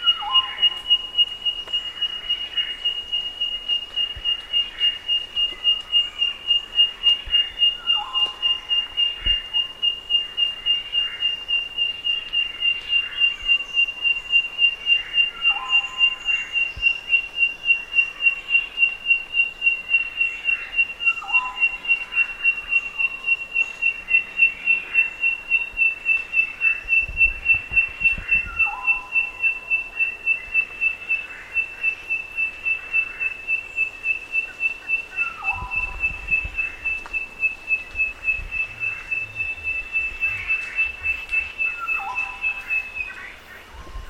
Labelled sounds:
Olive-green Camaroptera (Camaroptera chloronota)
- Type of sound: song